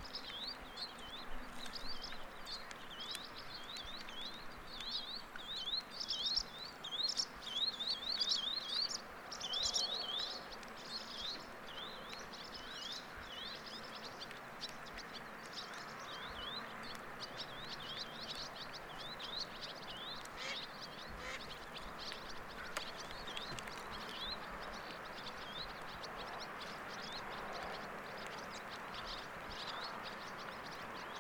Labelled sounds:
Barn Swallow (Hirundo rustica)
- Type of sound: call